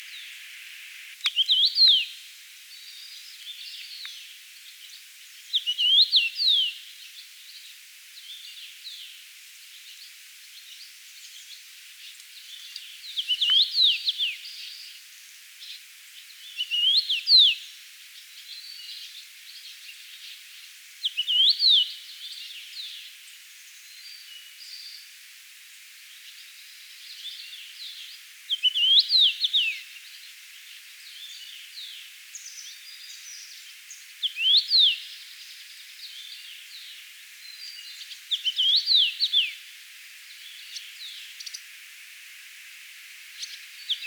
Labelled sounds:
Common Rosefinch (Carpodacus erythrinus)
- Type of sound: song
- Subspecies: grebnitskii
- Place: Rechka Mishiha village at Baikal Ringing Station, Tankhoy, Irkutsk, Russian Federation
- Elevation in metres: 461
- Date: 2018-05-27 06:58
- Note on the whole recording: Volume increase and high pass using Audacity. Also, have cut away silence